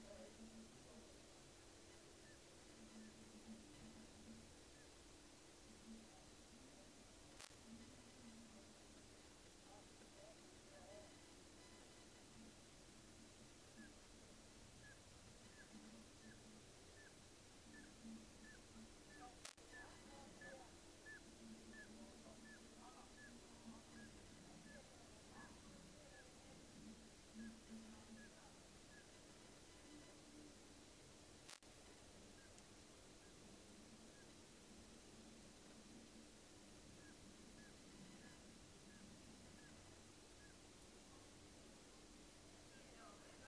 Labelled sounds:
Common Scoter (Melanitta nigra)
- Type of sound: nocturnal flight call
- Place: Skagen, Frederikshavn Municipality, North Denmark Region, Denmark
- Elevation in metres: 0
- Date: 2022-03-30 23:00